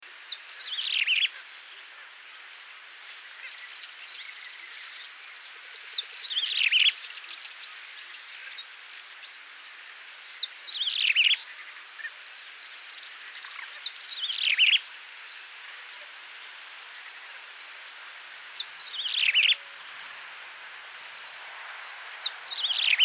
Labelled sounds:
Levaillant's Cisticola (Cisticola tinniens)
- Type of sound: song
- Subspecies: tinniens
- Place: Wakkerstroom Marsh, Pixley Ka Seme Local Municipality, Eastvaal District Council, Mpumalanga, South Africa
- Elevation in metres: 1800
- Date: 2019-11-03 06:22